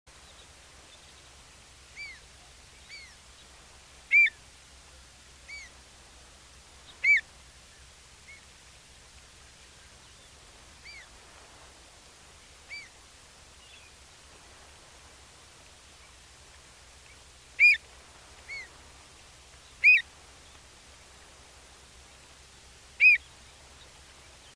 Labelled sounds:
Pied Avocet (Recurvirostra avosetta)
- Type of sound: call
- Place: salinas de bonanza, sanlúcar de barrameda, cádiz, andalucía, Spain
- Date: 2016-08-07